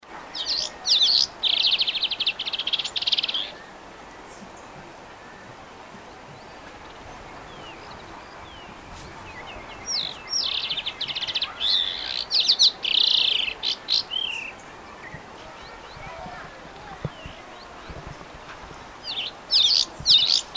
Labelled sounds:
Littoral Rock Thrush (Monticola imerina)
- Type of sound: song
- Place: Anakao, Madagascar
- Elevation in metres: 0
- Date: 2013-12-26 11:00